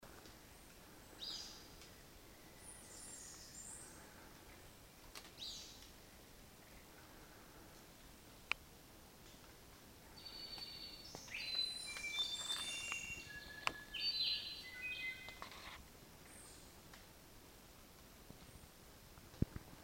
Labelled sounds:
Scaly-throated Foliage-gleaner (Anabacerthia variegaticeps)
- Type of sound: call
- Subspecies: variegaticeps
- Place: Parque Nacional La Muralla, Olancho, Honduras
- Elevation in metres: 900
- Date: 2015-12-20 08:00